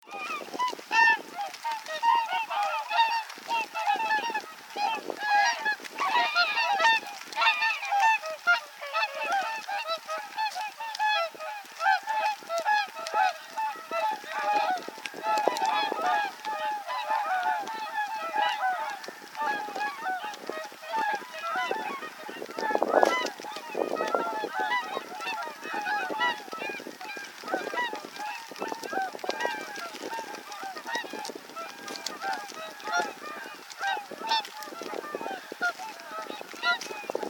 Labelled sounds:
Whooper Swan (Cygnus cygnus)
- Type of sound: alarm call, call, flight call
- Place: Ruotila, Kouvola, Kymenlaakso, Finland
- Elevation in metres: 30
- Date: 2014-12-06 16:17